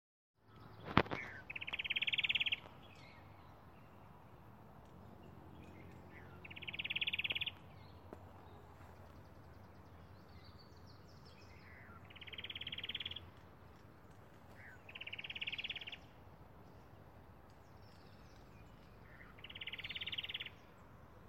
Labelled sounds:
Grey-capped Warbler (Eminia lepida)
- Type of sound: call
- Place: Nairobi, Nairobi County, Kenya
- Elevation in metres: 1800
- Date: 2017-04-29 10:15
- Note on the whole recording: The bird was in a bougainvillaea thicket and I could not see it. After about a minute, white-headed barbets interrupted the recording and then the call of the bird changed. So I am not so sure if it is two birds or one though the calls are distinctly different